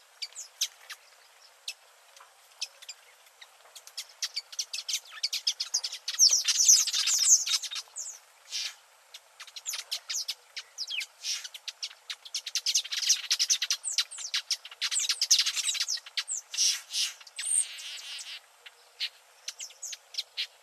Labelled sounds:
Black-headed Weaver (Ploceus melanocephalus)